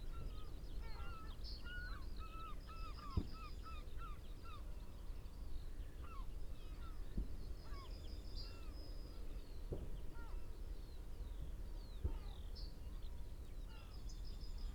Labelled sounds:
European Herring Gull (Larus argentatus)